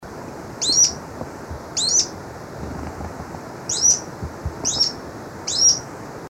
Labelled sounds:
Rock Earthcreeper (Ochetorhynchus andaecola)
- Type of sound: call
- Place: Chuquisaca: Portillo, Bolivia
- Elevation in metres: 3200
- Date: 1995-04-03
- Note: Arid scrub. Ref.: NK CXB 363